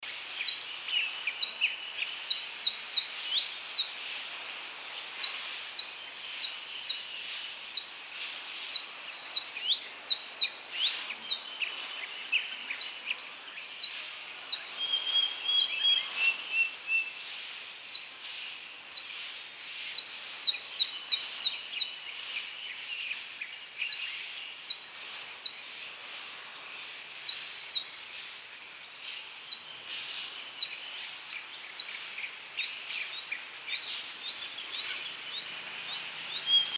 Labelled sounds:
Grey-chinned Sunbird (Anthreptes tephrolaemus)
- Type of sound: call
- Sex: male
- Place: Rondo Retreat garden and nearby trail system, Kakamega Forest, Kakamega County, Kenya
- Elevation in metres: 1600
- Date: 2018-11-22 14:30